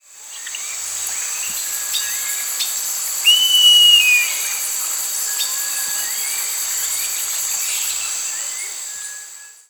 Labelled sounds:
Grey-lined Hawk (Buteo nitidus)
- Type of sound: song
- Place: Roura, Beauséjour, French Guiana
- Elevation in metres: 110
- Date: 2020-06-19 18:00